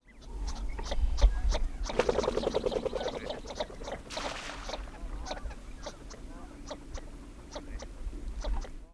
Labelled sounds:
Northern Shoveler (Spatula clypeata)
- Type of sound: song
- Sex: male
- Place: Pole Mtn Lake, Jackson County, Colorado, United States
- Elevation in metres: 2500
- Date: 2017-04-30 6:34
- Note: A group of several males were calling and following two females at the edge of this small lake. Another male flew in and landed on the water at :02 - :04